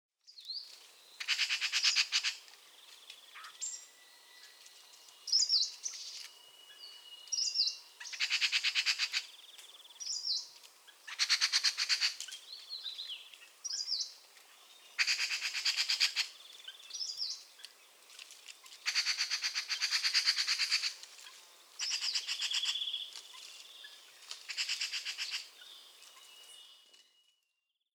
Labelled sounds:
Rusty-cheeked Scimitar Babbler (Erythrogenys erythrogenys)
- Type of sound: call
- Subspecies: celata
- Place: Tambon Pong Nam Ron, Amphoe Fang, Chang Wat Chiang Mai, Thailand
- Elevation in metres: 1700
- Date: 2016-02-29 08:00